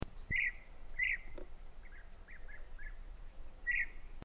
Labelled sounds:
European Bee-eater (Merops apiaster)
- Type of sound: call
- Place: Siemianówka Reservoir, Podlaskie Voivodeship, Poland
- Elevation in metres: 140
- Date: 2012-07-31 12:00